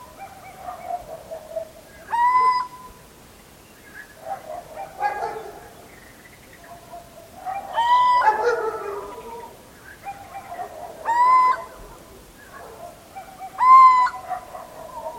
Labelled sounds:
Little Owl (Athene noctua)